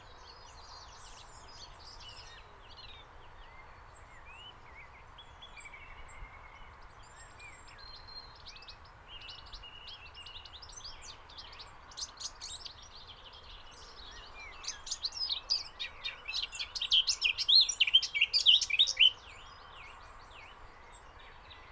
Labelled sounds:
Eurasian Blackcap (Sylvia atricapilla)
- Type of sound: song